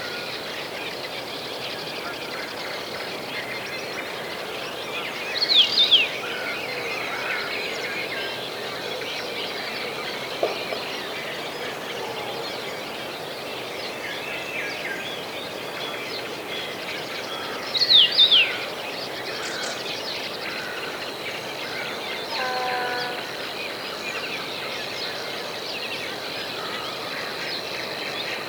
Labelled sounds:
Savi's Warbler (Locustella luscinioides)
- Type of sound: song